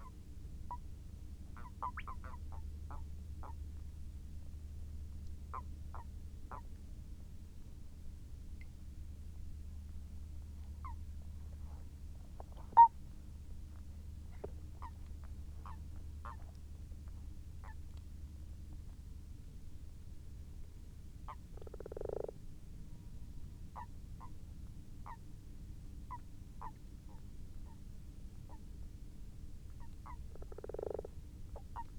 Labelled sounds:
Common Toad (Bufo bufo)
- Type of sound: advertisement call